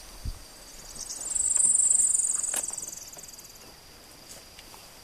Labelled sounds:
Zapata Sparrow (Torreornis inexpectata)
- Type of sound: song
- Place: Cienaga de Zapata, Matanzas, Cuba
- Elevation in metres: 0
- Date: 2013-03-10 10:00
- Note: A pair was tape-lured by our guide. This recording is taken from video. It seems to be of the bird but also of another unseen bird, or possibly of the tape